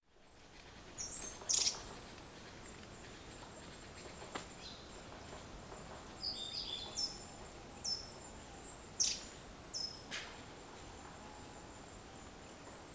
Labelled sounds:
Coal Tit (Periparus ater)
- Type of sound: call
- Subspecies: ledouci
- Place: Ain Soltane, Ghardimaou, Jendouba, Tunisia
- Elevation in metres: 900
- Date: 2015-11-13 09:20
- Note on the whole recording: A small group